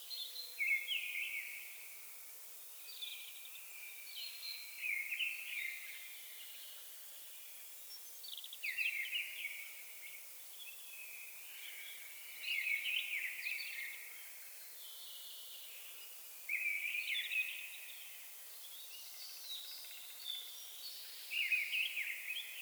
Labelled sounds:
Mistle Thrush (Turdus viscivorus)
- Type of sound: song